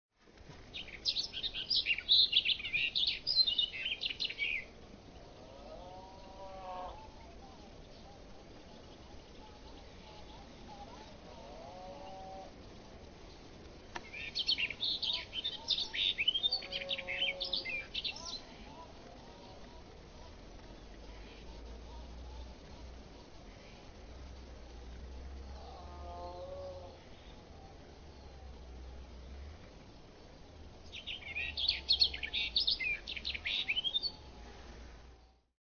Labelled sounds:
Barred Warbler (Curruca nisoria)
- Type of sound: song
- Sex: male
- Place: Spaatz, Brandenburg, Germany
- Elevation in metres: 25
- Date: 2009-06-17 08:45
- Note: Singing perched in a Willow tree